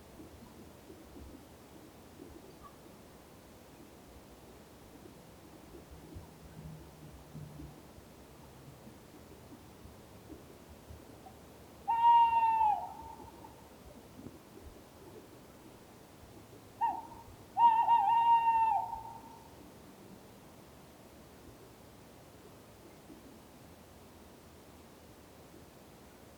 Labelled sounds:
Tawny Owl (Strix aluco)
- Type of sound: song